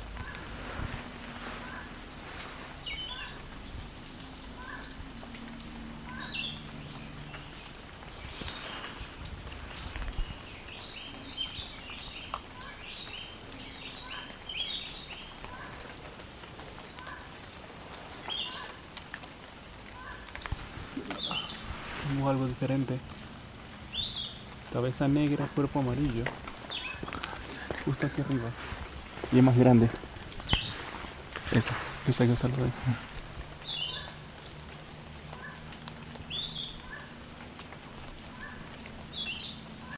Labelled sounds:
Grey-hooded Bush Tanager (Cnemoscopus rubrirostris)
- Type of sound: song